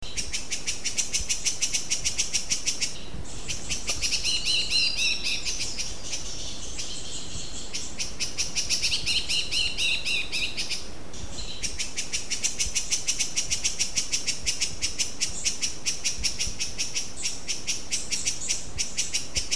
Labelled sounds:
Red-crowned Ant Tanager (Habia rubica)
- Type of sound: call
- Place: Brazil Parque Estadual Mata São Francisco, Cornélio Procópio - PR, Brazil
- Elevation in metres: 550
- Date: 2010-04-15 11:00